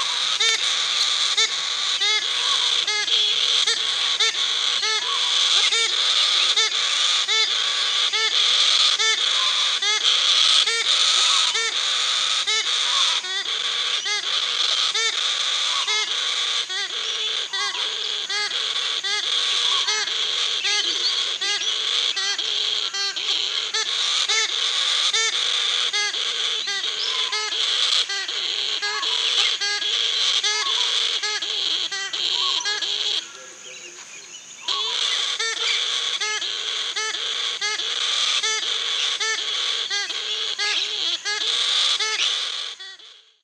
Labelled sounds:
Galah (Eolophus roseicapilla)